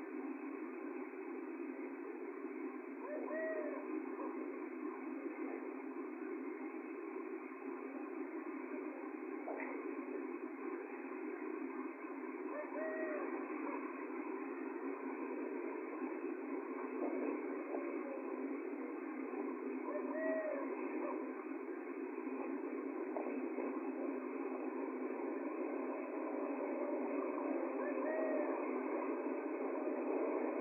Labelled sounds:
Eurasian Collared Dove (Streptopelia decaocto)
- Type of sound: song